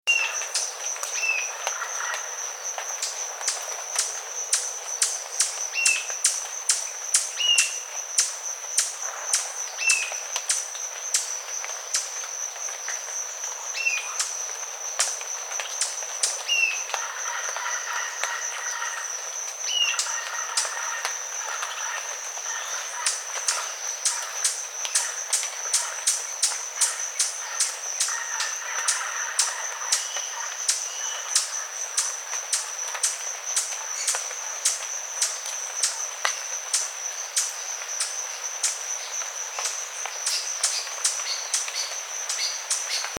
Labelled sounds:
Crimson Topaz (Topaza pella)
- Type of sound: call
- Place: Capuchinbird Road, Bolivar, Venezuela
- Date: 2007-01-02 07:30
- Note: from a male bird visiting flowers